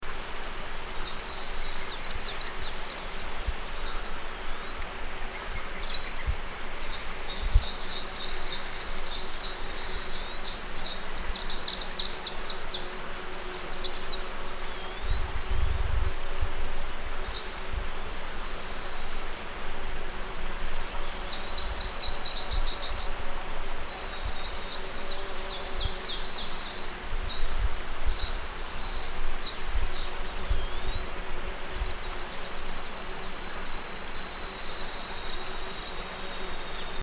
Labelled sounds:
Sichuan Treecreeper (Certhia tianquanensis)
- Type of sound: song
- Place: Tang Jia He Nature Reserve, Sichuan, China
- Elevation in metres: 2400
- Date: 2012-06-18 14:45